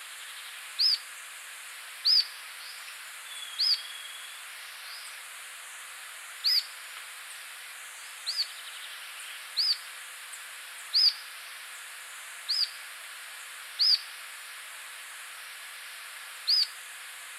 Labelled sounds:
Rough-legged Tyrannulet (Phyllomyias burmeisteri)